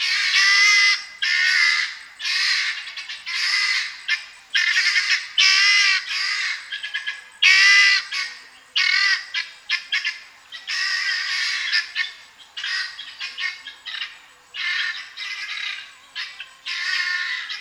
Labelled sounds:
Helmeted Guineafowl (Numida meleagris)
- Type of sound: call